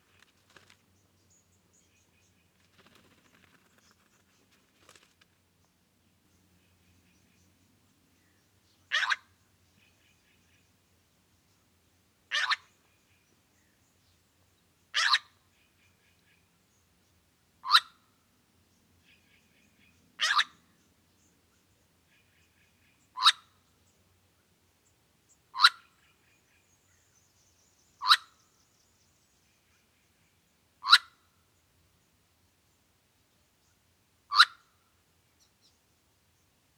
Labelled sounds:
Little Wattlebird (Anthochaera chrysoptera)
- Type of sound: call